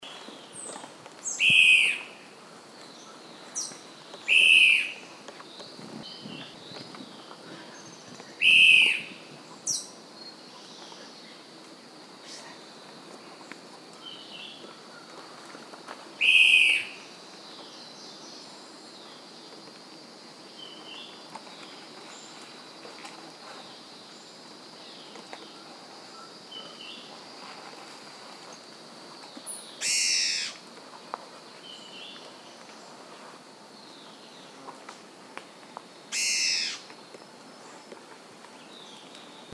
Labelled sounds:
Tufted Antshrike (Mackenziaena severa)
- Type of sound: call
- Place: Parque Estadual Intervales, SP, Brazil
- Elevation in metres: 850
- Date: 2011-02-13 07:55
- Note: Natural calls from a female about 3m up in bamboo-dominated understory of tropical forest